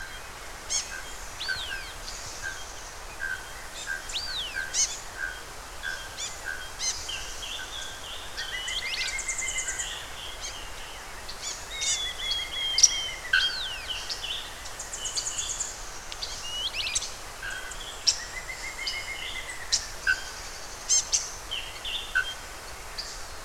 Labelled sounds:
Rufous-headed Tanager (Hemithraupis ruficapilla)
- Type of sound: call
- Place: Intervales National Park, Sao Paulo, Brazil
- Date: 2004-08-05 10:30
- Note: ID certainty 100%. (Archiv. tape 331 side A track 24 seq. B)